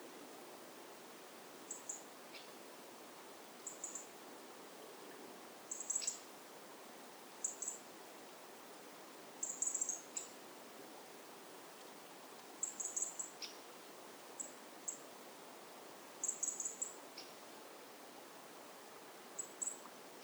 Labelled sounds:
European Robin (Erithacus rubecula)
- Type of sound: call